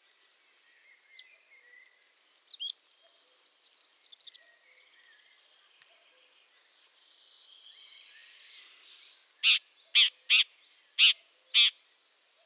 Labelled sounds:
Red-backed Shrike (Lanius collurio)